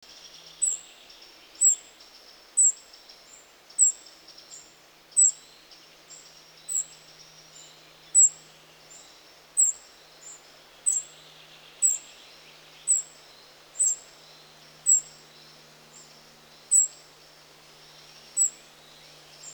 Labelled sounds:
Eurasian Wren (Troglodytes troglodytes)
- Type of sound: begging call
- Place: Voulaines-les-Templiers, Côte-d'Or, Burgandy, France
- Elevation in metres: 280
- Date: 1993-05-30 09:30